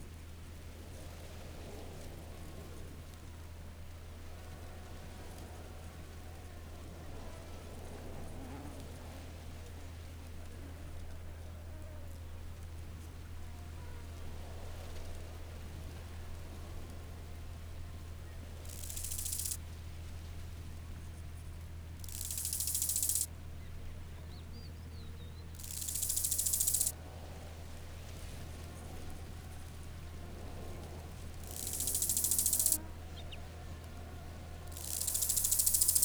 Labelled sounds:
Aegean Match Grasshopper (Ochrilidia pruinosa)
- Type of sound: calling song